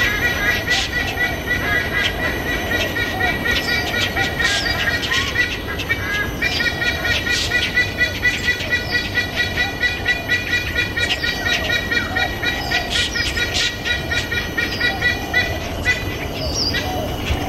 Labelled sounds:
White-bellied Sea Eagle (Haliaeetus leucogaster)
- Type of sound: call